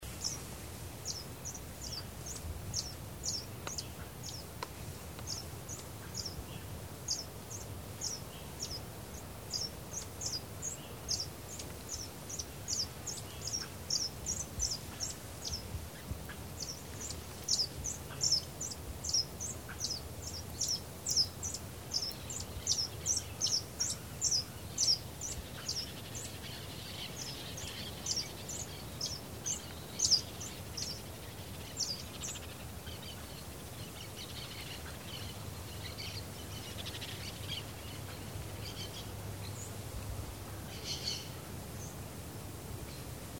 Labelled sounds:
Buff-bellied Hermit (Phaethornis subochraceus)
- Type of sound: song
- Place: Jardin Botanico Santa Cruz, Bolivia
- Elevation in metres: 400
- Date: 2007-06-29 09:30
- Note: Natural song from an unseen bird sitting <1m of the ground in dense, low-stature dry deciduous scrub with columnar cactus. The bird departed unseen at end. ID based on comparison with XC3350